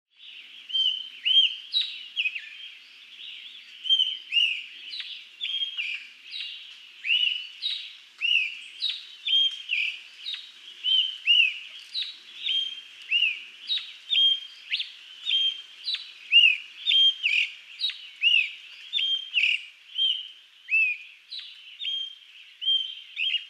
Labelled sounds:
Austral Thrush (Turdus falcklandii)
- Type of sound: song
- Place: Parque Nacional La Campana, Sector Cajón, V Región, Chile
- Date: 2018-12-09 05:30